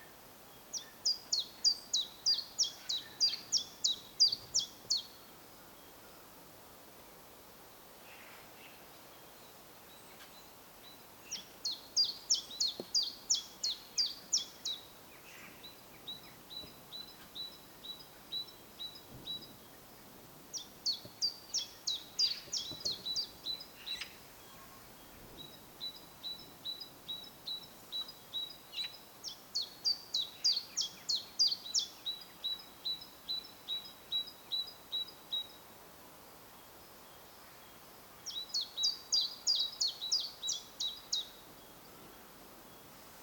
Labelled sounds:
Common Chiffchaff (Phylloscopus collybita)